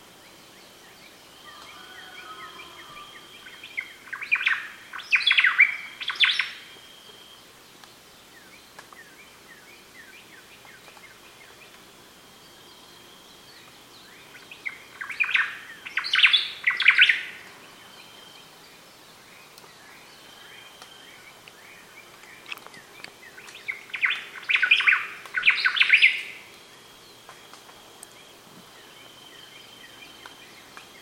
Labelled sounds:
Omao (Myadestes obscurus)